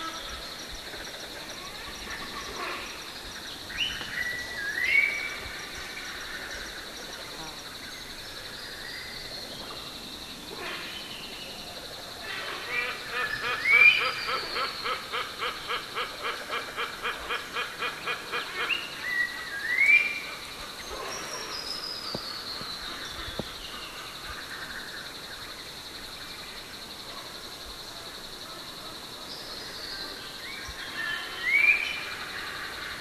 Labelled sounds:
Tanzanian Illadopsis (Illadopsis distans)